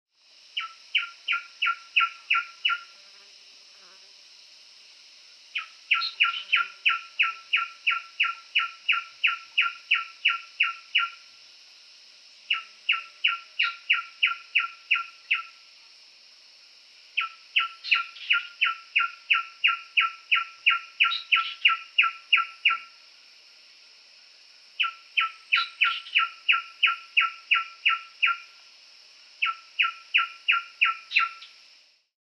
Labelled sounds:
Pin-striped Tit-Babbler (Mixornis gularis)
- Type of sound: song
- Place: Base of new road to Fraser's Hill. The Gap, Pahang, Malaysia
- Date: 2014-05-28 09:45